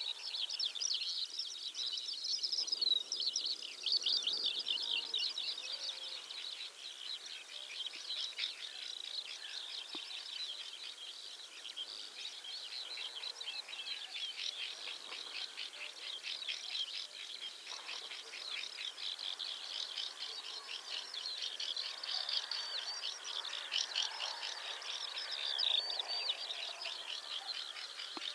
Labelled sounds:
Swinhoe's Snipe (Gallinago megala)